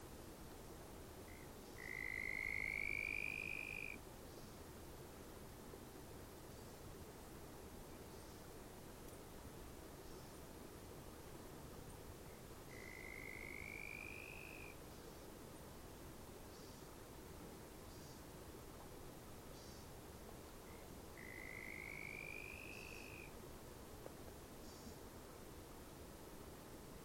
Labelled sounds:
Stripe-headed Antpitta (Grallaria andicolus)
- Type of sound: song
- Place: visitor centre, Llanganuco sector, P. N. Huascaran, Ancash, Peru
- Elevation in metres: 3900
- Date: 2012-06-30 18:10
- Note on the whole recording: After playback. Distance to mic. 8m. Same individual as call recording